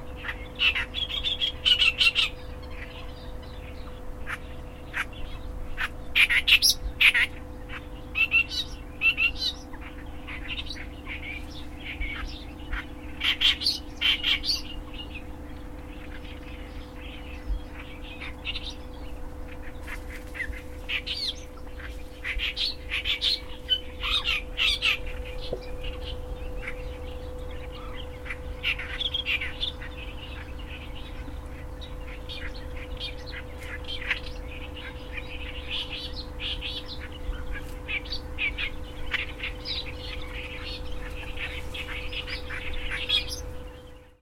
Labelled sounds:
Clamorous Reed Warbler (Acrocephalus stentoreus)
- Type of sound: song